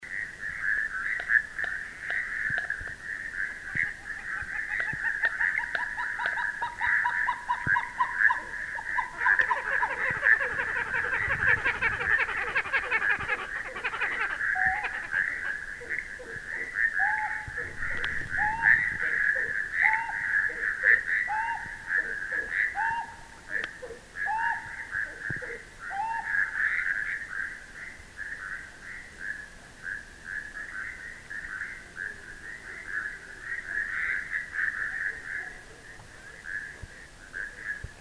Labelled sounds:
Pied-billed Grebe (Podilymbus podiceps)
- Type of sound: alarm call, call
- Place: Lago de Tota ( Boyaca), Colombia
- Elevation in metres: 3000
- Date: 2015-02-18 21:00